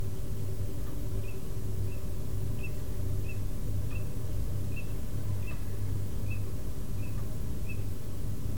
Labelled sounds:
Eurasian Teal (Anas crecca)
- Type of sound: flight call, nocturnal flight call
- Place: Great Britain (near Hunmanby), North Yorkshire, England, United Kingdom
- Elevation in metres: 60
- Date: 2021-02-18 23:18